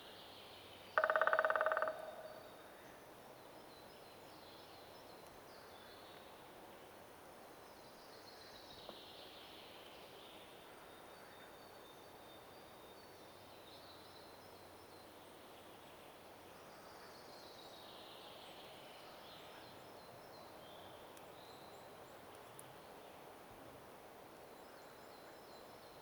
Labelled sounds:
Black Woodpecker (Dryocopus martius)